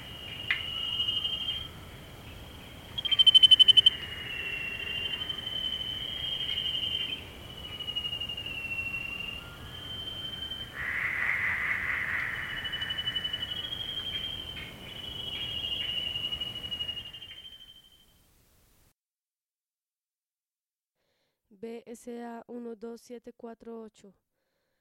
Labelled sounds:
Band-tailed Guan (Penelope argyrotis)
- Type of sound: song